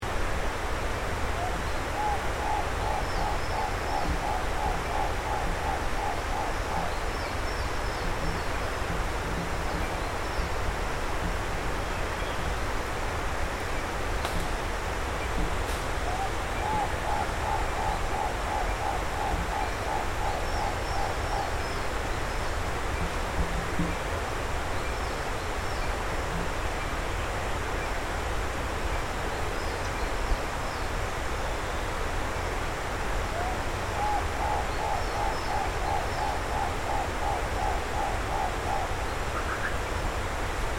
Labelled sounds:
Guinea Turaco (Tauraco persa)
- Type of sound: song
- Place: Lobeke National Park, Headquarters, Mambele, Cameroon
- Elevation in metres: 550
- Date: 2019-03-15 10:00
- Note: Same male as XC492876, but some minutes later